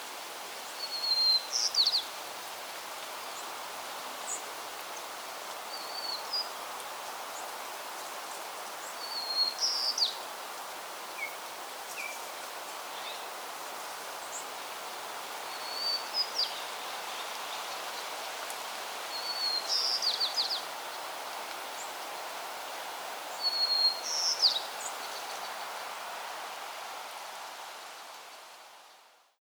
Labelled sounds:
White-crowned Sparrow (Zonotrichia leucophrys)
- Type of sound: song